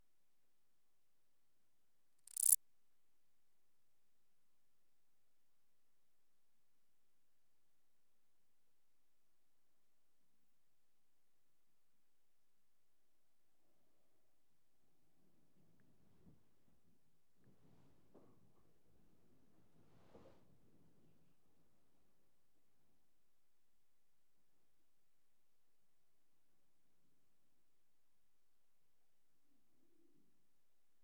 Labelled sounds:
Stal's Saddle Bush-cricket (Lluciapomaresius stalii)
- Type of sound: calling song
- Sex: male
- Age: adult
- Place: (Castilla y León: Avila) Pozos de Valde(h)ascas 16 july 2019 loc 2, Spain
- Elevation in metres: 1585
- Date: 2019-07-17 06:16
- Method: studio recording
- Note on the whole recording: animal2